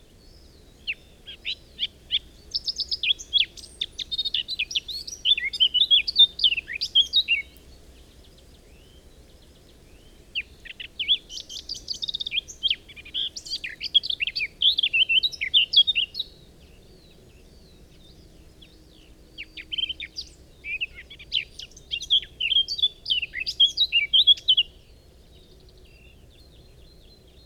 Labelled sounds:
Eurasian Blackcap (Sylvia atricapilla)
- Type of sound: song